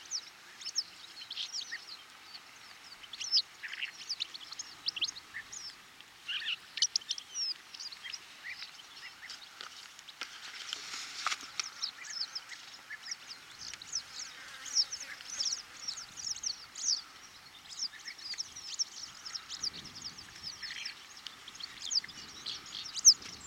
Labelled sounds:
Calandra Lark (Melanocorypha calandra)
- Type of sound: flight call